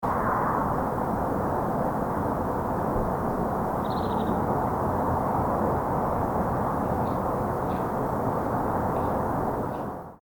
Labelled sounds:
Snow Bunting (Plectrophenax nivalis)
- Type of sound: nocturnal flight call
- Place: Pihlajamäki, Helsinki, Uusimaa, Finland
- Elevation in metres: 40
- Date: 2021-03-26 21:46
- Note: The traffic noise is still loud in the evening at this time